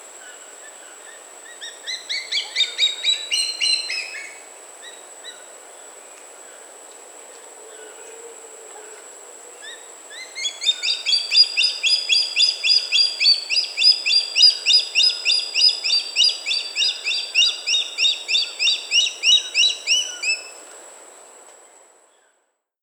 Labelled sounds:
Common Black Hawk (Buteogallus anthracinus)
- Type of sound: call
- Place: Corregimiento de Cristóbal (near Colón), Colón, Provincia de Colón, Panama
- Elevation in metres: 30
- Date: 2019-02-13 17:00